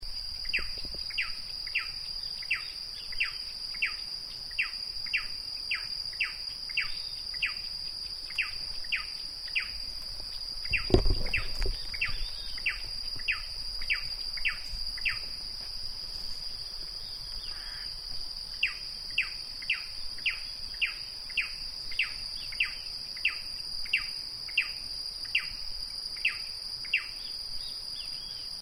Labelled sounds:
Blue Manakin (Chiroxiphia caudata)
- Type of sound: song
- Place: Reserva Yasi Yatere (area PP Mocona), El Soberbio, Guarani, Misiones, Argentina
- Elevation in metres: 140
- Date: 2012-12-29 08:00